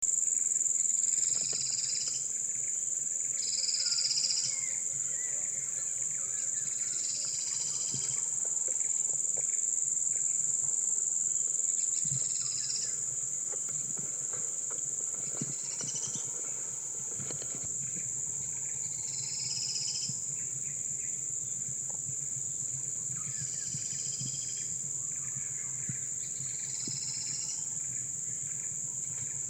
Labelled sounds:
Buff-rumped Woodpecker (Meiglyptes tristis)
- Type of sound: call
- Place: Klias Forest Reserve, Beaufort, Sabah, Malaysia
- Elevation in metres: 30
- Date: 2014-09-10 07:30